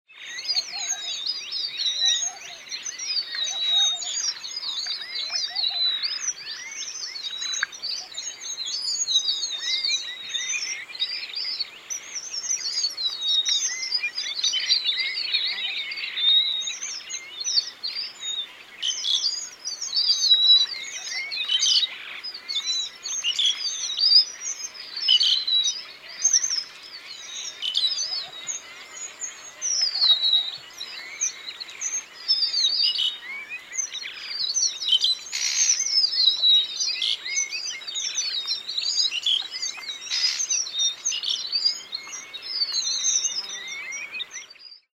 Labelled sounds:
Red Avadavat (Amandava amandava)
- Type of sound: song
- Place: Keoladeo National Park, Bharatpur, Rajasthan, India
- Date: 2019-04-06 11:30
- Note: Song of presumably a group of birds hidden in dense bushes. A few singles seen